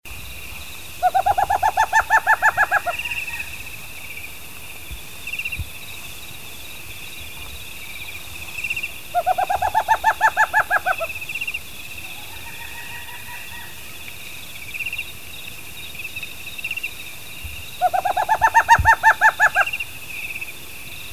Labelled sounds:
Koepcke's Screech Owl (Megascops koepckeae)
- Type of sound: song
- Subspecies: koepckeae
- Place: Sinsicap, La Libertad, Peru
- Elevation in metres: 2490
- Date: 2004-10-13 22:30
- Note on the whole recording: Response to playback of recording; this is the 'normal' song (given when not agitated), Same bird as previous recordings, with another two in the background. Open agricultural fields with scattered Eucalyptus and quince trees. Collected later (DFL 2217)